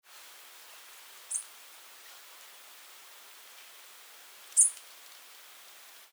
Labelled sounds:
Scarlet-bellied Mountain Tanager (Anisognathus igniventris)
- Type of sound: flight call
- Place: Parque Regional Natural Ucumarí, La Pastora, Risaralda, Colombia
- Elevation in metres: 3200
- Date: 2017-02-08 09:56
- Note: Habitat: elfin forest, shrubland, pasture